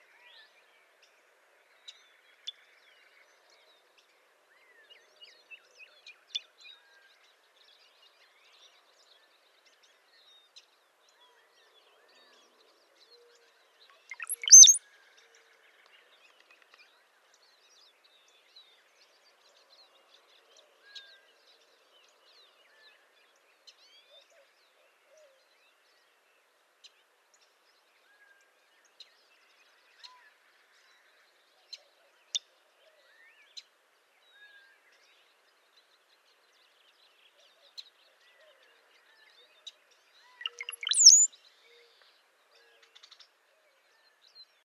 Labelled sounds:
Brown-headed Cowbird (Molothrus ater)